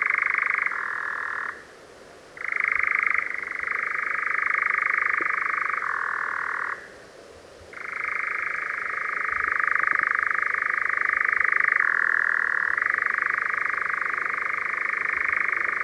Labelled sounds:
European Nightjar (Caprimulgus europaeus)
- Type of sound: song